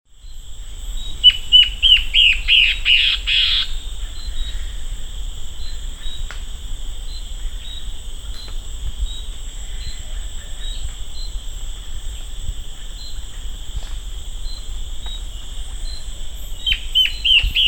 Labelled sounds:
Peruvian Warbling Antbird (Hypocnemis peruviana)
- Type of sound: song
- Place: Sabalillo, Loreto, Peru
- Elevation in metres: 100
- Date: 2009-04-29 9:45